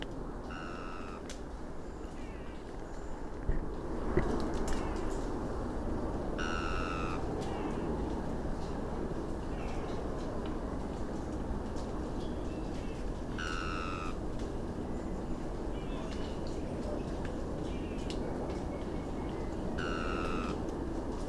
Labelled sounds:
Northern Bentbill (Oncostoma cinereigulare)
- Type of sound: song
- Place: Chemuyil predio el venado Tulum, Quintana Roo, Mexico
- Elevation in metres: 10
- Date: 2018-12-04 07:30